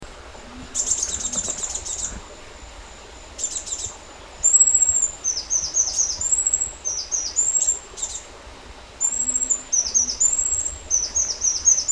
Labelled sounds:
Black-throated Sunbird (Aethopyga saturata)
- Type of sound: song
- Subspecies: wrayi
- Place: Telecom loop. Fraser's Hill (Bukit Fraser), Pahang, Malaysia
- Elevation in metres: 1300
- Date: 2022-06-02 06:30